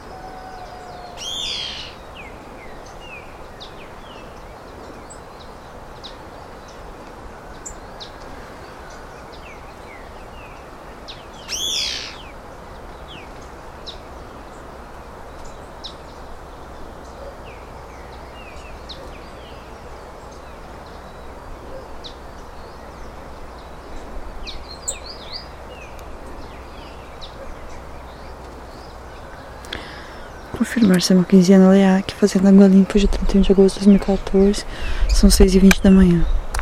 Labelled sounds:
Large-tailed Antshrike (Mackenziaena leachii)